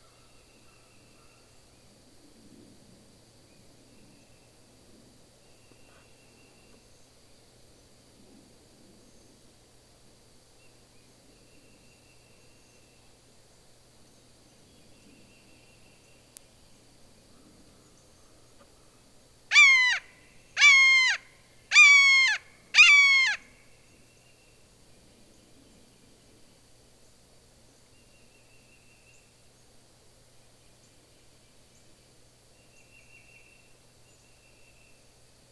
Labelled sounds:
Red-shouldered Hawk (Buteo lineatus)
- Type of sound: call